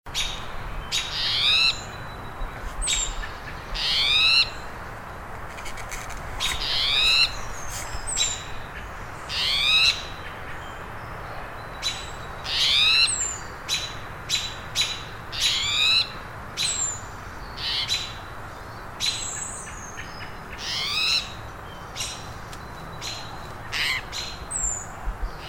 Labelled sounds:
Spotted Towhee (Pipilo maculatus)
- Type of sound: adult male Recorded on a Marantz PMD661 recorder using a Sennheiser ME66 microphone. playback-used:no